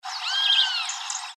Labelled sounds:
Great Kiskadee (Pitangus sulphuratus)
- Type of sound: flight call, song
- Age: adult
- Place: Samaipata, Bolivia
- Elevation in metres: 1700
- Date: 2020-11-02 08:30